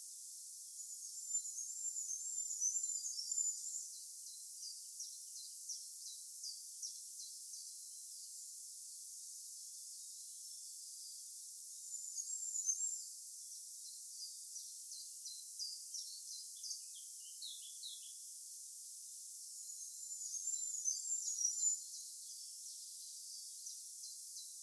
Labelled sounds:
Goldcrest (Regulus regulus)
- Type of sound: song